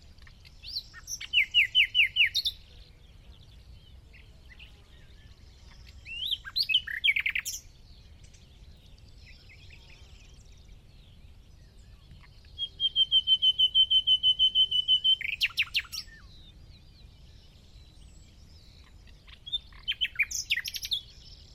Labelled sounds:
Common Nightingale (Luscinia megarhynchos)
- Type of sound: song